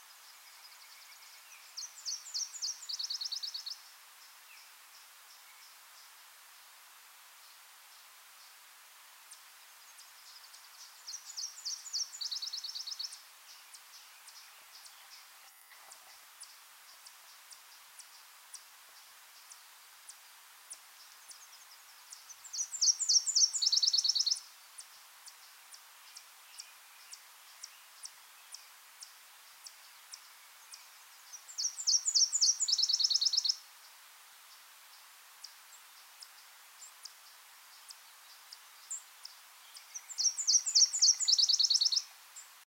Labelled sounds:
Nashville Warbler (Leiothlypis ruficapilla)
- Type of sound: song